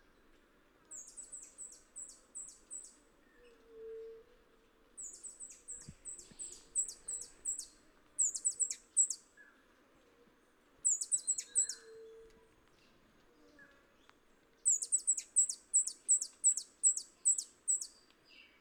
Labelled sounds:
White-chinned Sapphire (Chlorestes cyanus)
- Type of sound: song